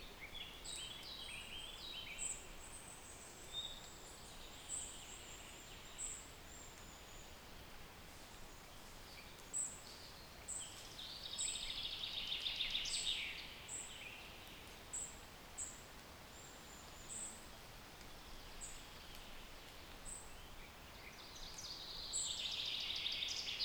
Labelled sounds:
Red-breasted Flycatcher (Ficedula parva)
- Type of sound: song